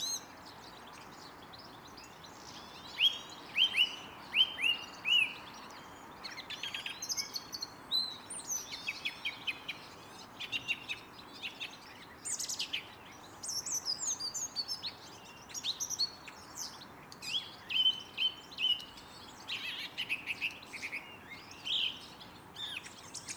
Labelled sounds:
Song Thrush (Turdus philomelos)